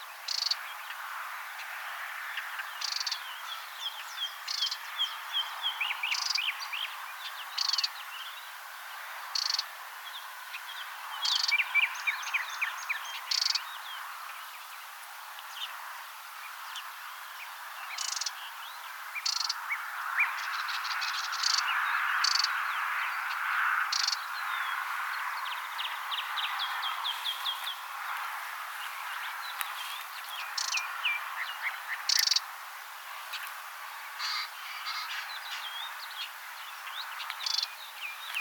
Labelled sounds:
Menetries's Warbler (Curruca mystacea)
- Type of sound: song